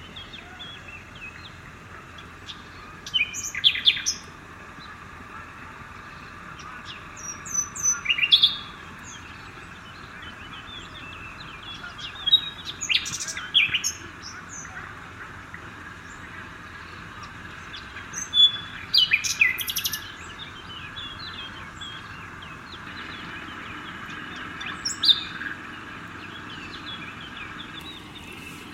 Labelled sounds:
Common Nightingale (Luscinia megarhynchos)
- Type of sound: song